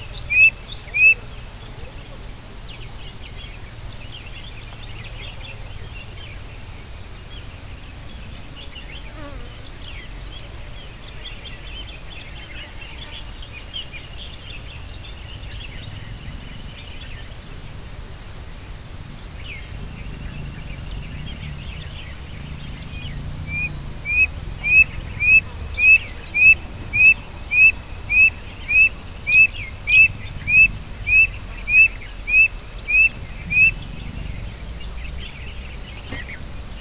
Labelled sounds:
Painted Bush Quail (Perdicula erythrorhyncha)
- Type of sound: song